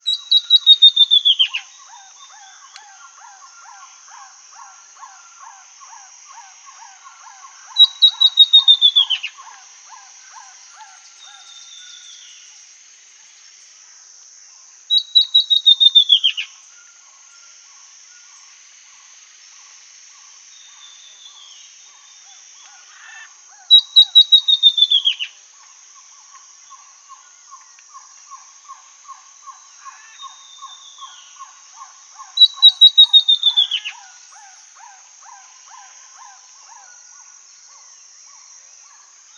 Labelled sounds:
Southern Chestnut-tailed Antbird (Sciaphylax hemimelaena)
- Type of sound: song
- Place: Madre de Dios, CICRA-Los Amigos Research Station, Peru
- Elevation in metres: 280
- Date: 2010-08-26